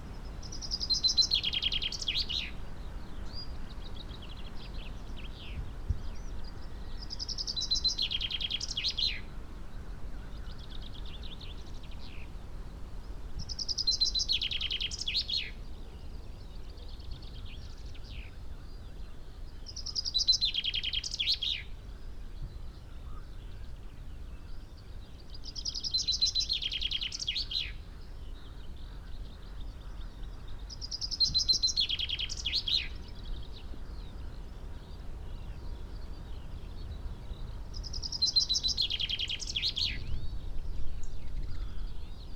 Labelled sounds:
Common Chaffinch (Fringilla coelebs)
- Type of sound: song